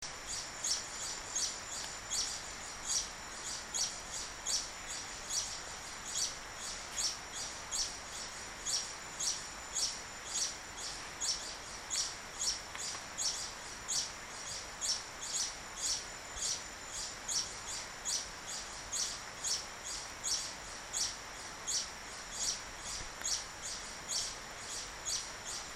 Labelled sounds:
Long-billed Hermit (Phaethornis longirostris)
- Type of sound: song
- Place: Darién Province (On Boca de Cupe trail on way to Cana, inside Darien National Park), Panama
- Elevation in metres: 400
- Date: 2020-01-12 07:15
- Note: Two or more birds singing at a lek. This was near our campsite at "Paso Chiriquí", in Darien National Park, on the Boca de Cupe trail, en route to Cana. Used an Olympus digital voice recorder ws-853